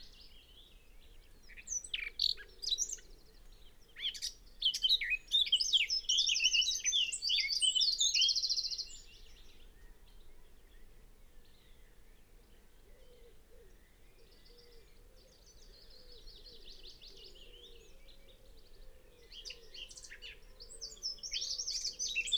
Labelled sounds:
Eurasian Blackcap (Sylvia atricapilla)
- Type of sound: song
- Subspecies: atricapilla
- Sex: male
- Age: adult
- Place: Ryedale District (near West Lutton), North Yorkshire, England, United Kingdom
- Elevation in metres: 100
- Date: 2022-05-07 06:07